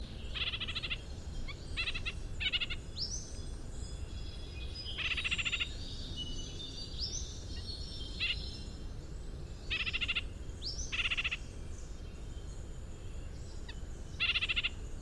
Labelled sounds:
White-breasted Nuthatch (Sitta carolinensis)
- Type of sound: song
- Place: Mex DF entrance Desierto de los Leones, Mexico
- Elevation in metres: 2900
- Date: 2015-06-16 09:00